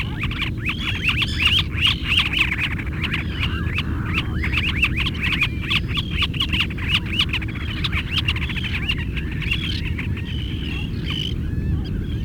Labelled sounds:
Semipalmated Plover (Charadrius semipalmatus)
- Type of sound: call